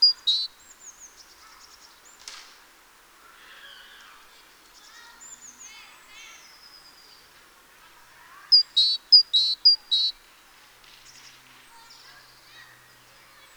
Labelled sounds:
Great Tit (Parus major)
- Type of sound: song